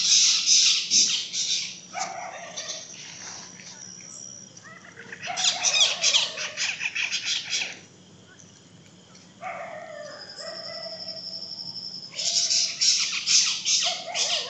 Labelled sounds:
Spotted Owlet (Athene brama)
- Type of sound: call